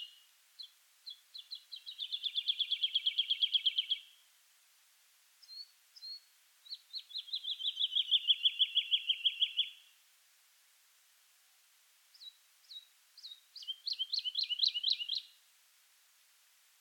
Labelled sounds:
Woodlark (Lullula arborea)
- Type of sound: song